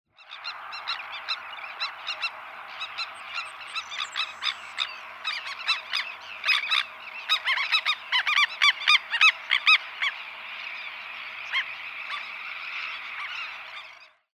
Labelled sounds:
Elegant Tern (Thalasseus elegans)
- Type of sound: flight call
- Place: Bolsa Chica Ecological Preserve, Huntington Beach, Orange County, California, United States
- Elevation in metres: 0
- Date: 2015-04-07 08:02
- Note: several flying to colony from ocean